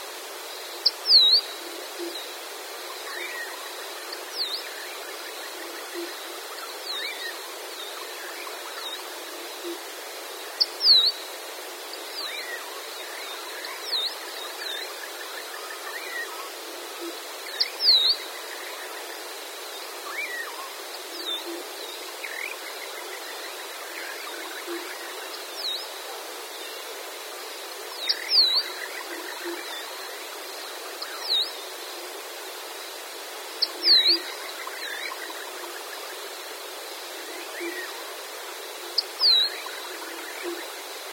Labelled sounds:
Spot-tailed Nightjar (Hydropsalis maculicaudus)
- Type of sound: song